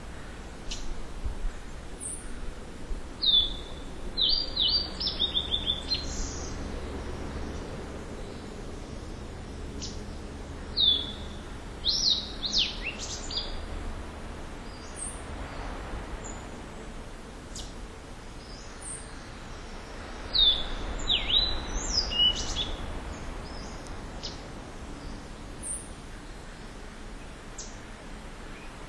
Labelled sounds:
Sooty Fox Sparrow (Passerella unalaschcensis)
- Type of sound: song